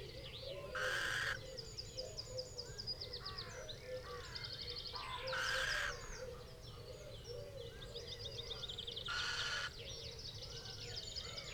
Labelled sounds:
Little Owl (Athene noctua)
- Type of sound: call